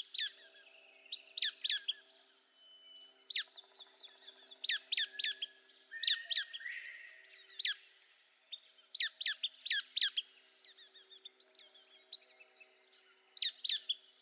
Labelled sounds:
Brown-headed Nuthatch (Sitta pusilla)
- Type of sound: call